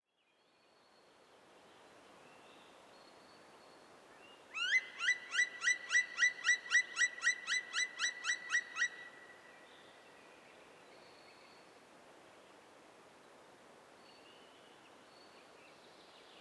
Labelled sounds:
Black Woodpecker (Dryocopus martius)
- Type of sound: song
- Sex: male
- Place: Karjatnurme, Tõrva Rural Municipality, Valga maakond, Estonia
- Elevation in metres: 100
- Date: 2023-04-07 08:30